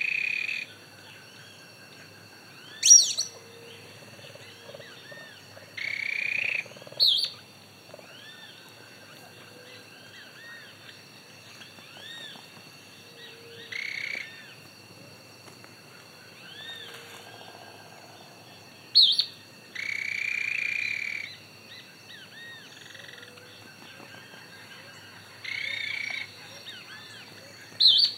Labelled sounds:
Yellow Tyrannulet (Capsiempis flaveola)